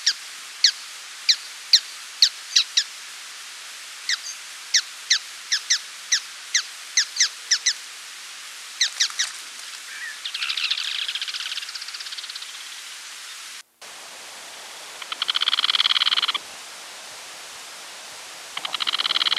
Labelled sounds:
Yellow-chinned Spinetail (Certhiaxis cinnamomeus)